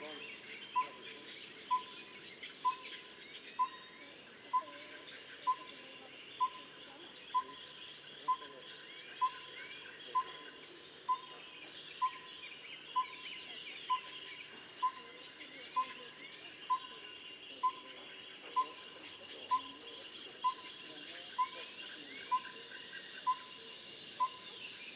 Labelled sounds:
Red-rumped Tinkerbird (Pogoniulus atroflavus)
- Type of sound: song